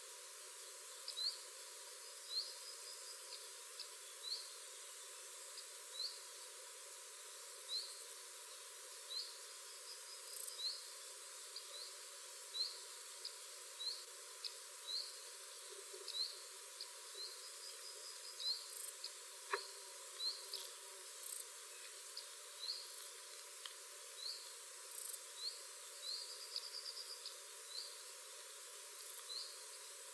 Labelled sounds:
Common Chiffchaff (Phylloscopus collybita)
- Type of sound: call